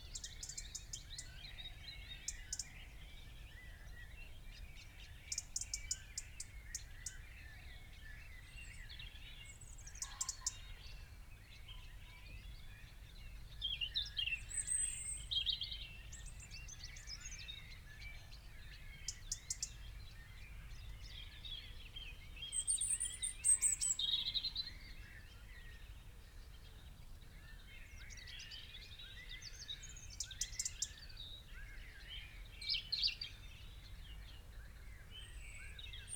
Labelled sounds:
European Robin (Erithacus rubecula)
- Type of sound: call, song
- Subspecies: melophilus
- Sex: male
- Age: adult
- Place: Ryedale District (near Helperthorpe), North Yorkshire, England, United Kingdom
- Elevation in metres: 80
- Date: 2020-03-06 05:56
- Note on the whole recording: Robin call ... song ... Zoom H5 with DPA 4060s XLR ... not filtered ... background noise ... taken from extended recording